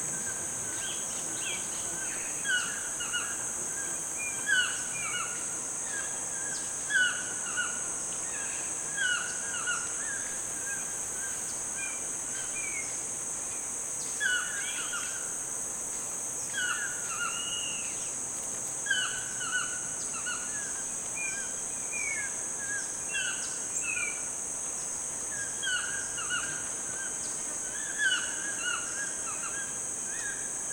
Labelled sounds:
Yellow-throated Toucan (Ramphastos ambiguus)
- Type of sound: song